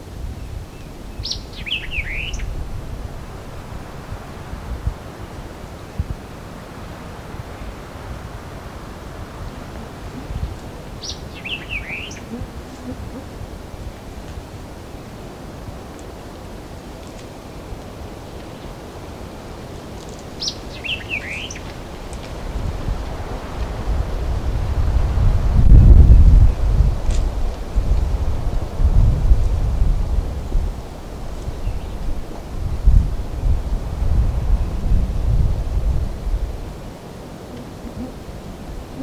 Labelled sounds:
White-eyed Vireo (Vireo griseus)
- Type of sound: song